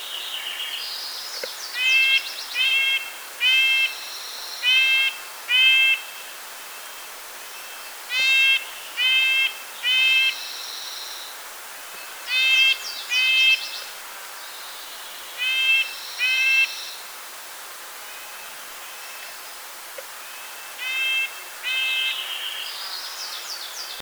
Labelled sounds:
Red-breasted Nuthatch (Sitta canadensis)
- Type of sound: song